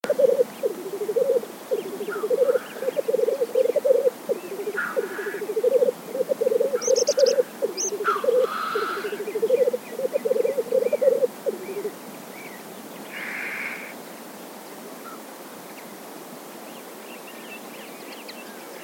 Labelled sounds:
Black Grouse (Lyrurus tetrix)
- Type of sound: song
- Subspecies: tetrix
- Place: Habkern, Interlaken District, Canton of Bern, Switzerland
- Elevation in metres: 1800
- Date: 2014-05-18 06:30
- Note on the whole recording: Displaying on a mountain ridge